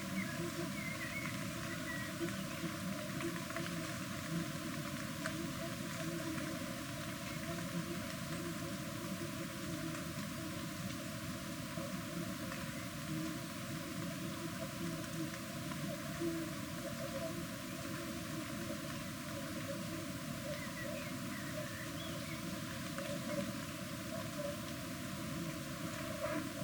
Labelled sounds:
Common Blackbird (Turdus merula)